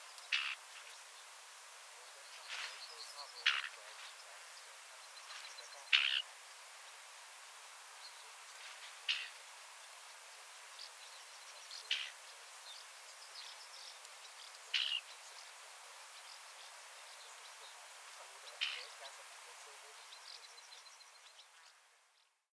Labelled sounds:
Eurasian Reed Warbler (Acrocephalus scirpaceus)
- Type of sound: call